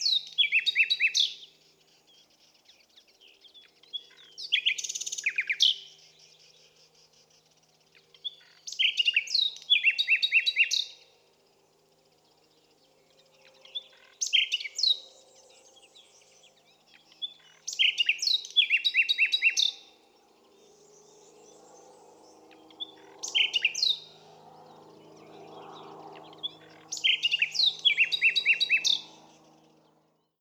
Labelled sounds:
Common Nightingale (Luscinia megarhynchos)
- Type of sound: song